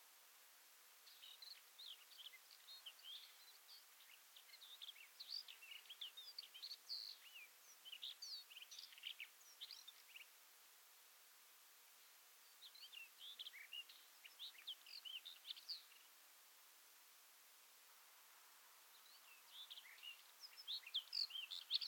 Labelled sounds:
Blue Rock Thrush (Monticola solitarius)
- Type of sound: song
- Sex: male
- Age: adult
- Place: Canedo, Ribeira de Pena, Vila Real, Portugal
- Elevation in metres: 800
- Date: 2021-04-27 10:30